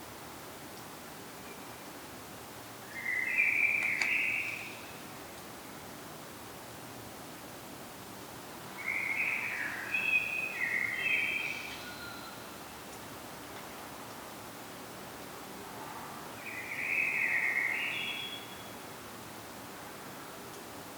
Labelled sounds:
Common Blackbird (Turdus merula)
- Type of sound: song